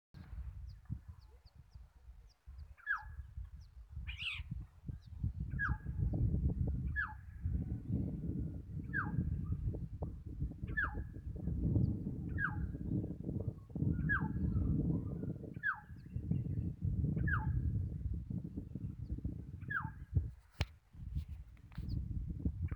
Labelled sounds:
Black-headed Oriole (Oriolus larvatus)
- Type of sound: call
- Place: kwakilusu, oloitoktok, Kenya
- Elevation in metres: 1400
- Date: 2017-11-16 10:34
- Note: two call types from a bird calling from a ficus tree